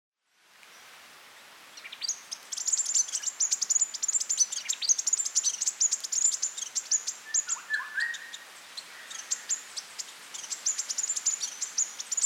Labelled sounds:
Buff-rumped Thornbill (Acanthiza reguloides)
- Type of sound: call
- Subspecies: reguloides
- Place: Goldie, Macedon Ranges Shire, Victoria, Australia
- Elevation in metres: 550
- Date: 2020-09-17 08:30
- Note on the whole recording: Two birds chasing one another in eucalypt canopy